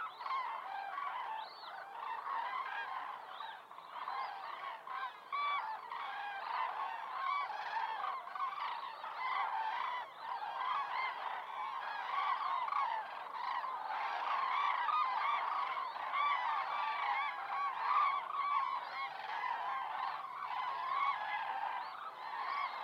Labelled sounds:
Common Crane (Grus grus)